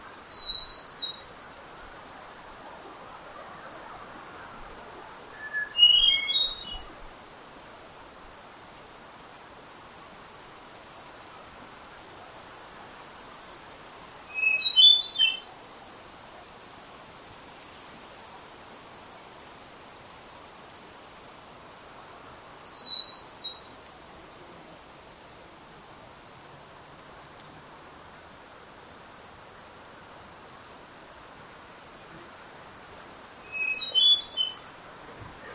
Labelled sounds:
Hermit Thrush (Catharus guttatus)
- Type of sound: song
- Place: Algonquin Highlands, Haliburton County, Ontario, Canada
- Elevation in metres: 500
- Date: 2018-07-20 16:00
- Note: Habitat was a mixed forest of coniferous and hardwood trees with little vegetation on the forest floor. Sounds came from near the canopy